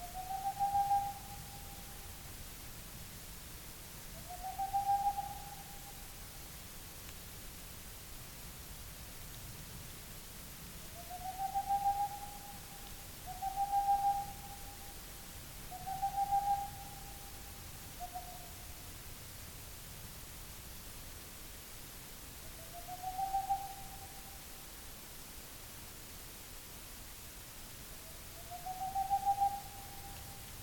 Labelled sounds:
Boreal Owl (Aegolius funereus)
- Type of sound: song